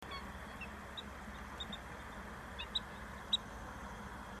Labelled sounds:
Black-winged Stilt (Himantopus himantopus)
- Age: juvenile
- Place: Paul de Lagos, Lagos, Faro, Portugal
- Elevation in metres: 30
- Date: 2018-08-23 20:51